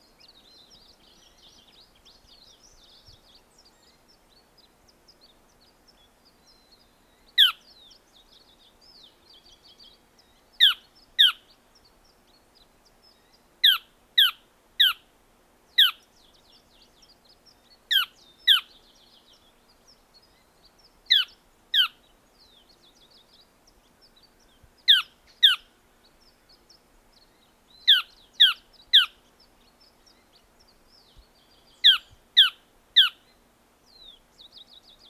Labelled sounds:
Tschudi's Tapaculo (Scytalopus acutirostris)
- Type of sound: call